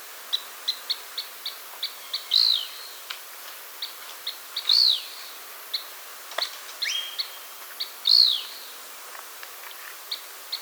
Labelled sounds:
Couch's Kingbird (Tyrannus couchii)